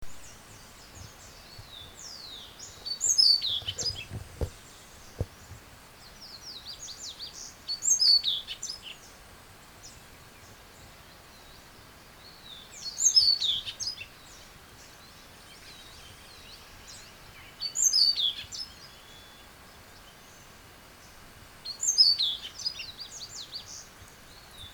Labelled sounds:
Orange-billed Nightingale-Thrush (Catharus aurantiirostris)
- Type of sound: song
- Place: Reserva La Romera, Sabaneta, Antioquia, Colombia
- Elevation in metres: 1900
- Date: 2014-10-12 06:58